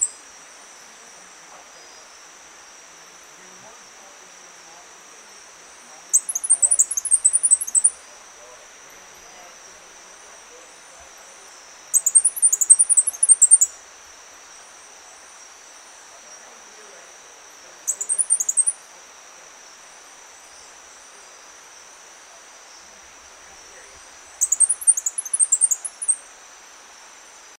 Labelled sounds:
Orange-billed Sparrow (Arremon aurantiirostris)
- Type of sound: song